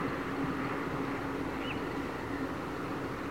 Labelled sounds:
Little Ringed Plover (Charadrius dubius)
- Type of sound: nocturnal flight call
- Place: Hachmühlen, Niedersachsen, Germany
- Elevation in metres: 110
- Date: 2021-06-10 23:50